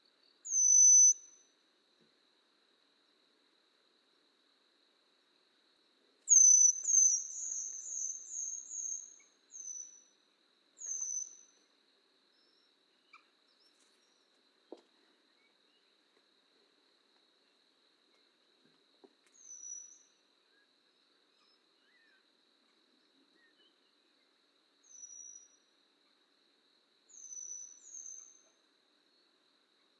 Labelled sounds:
Blue Whistling Thrush (Myophonus caeruleus)
- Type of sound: call, flight call
- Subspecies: caeruleus
- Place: Pak Sha O, Sai Kung District, New Territories, Hong Kong, China
- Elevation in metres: 70
- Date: 2019-11-07 06:00